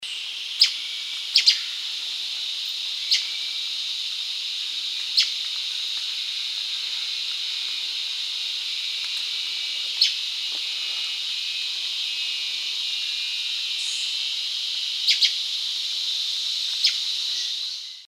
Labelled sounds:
Band-tailed Antbird (Hypocnemoides maculicauda)
- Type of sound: call
- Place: Cristalino Jungle Lodge, MT, Brazil
- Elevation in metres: 250
- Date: 2000-09-12 08:26
- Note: Transitional riverside forest. Female